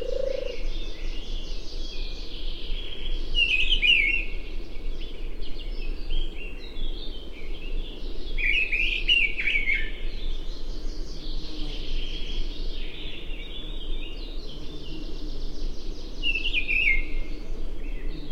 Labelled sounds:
Mistle Thrush (Turdus viscivorus)
- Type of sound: song